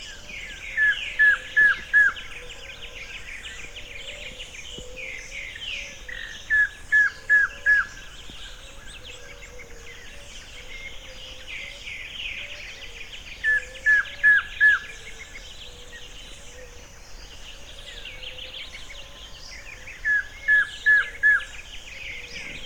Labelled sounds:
Collared Trogon (Trogon collaris)
- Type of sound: song
- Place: Canoabo area, Carabobo, Venezuela
- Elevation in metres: 200
- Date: 1997-07-06 07:00
- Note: ID certainty 100%. (Archiv. tape 61 side A track 14 seq. A)